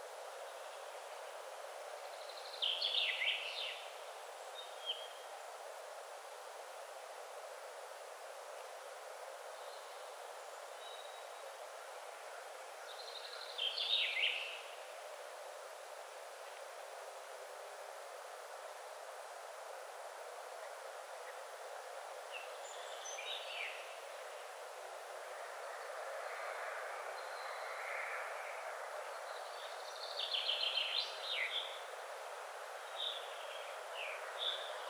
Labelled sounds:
Common Chaffinch (Fringilla coelebs)